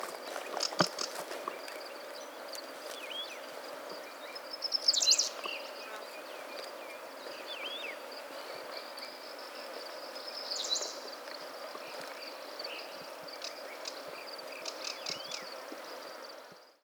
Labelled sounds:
Masked Shrike (Lanius nubicus)
- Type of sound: call
- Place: Ayn Hamran, Dhofar Governorate, Oman
- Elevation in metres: 110
- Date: 2021-11-08 07:30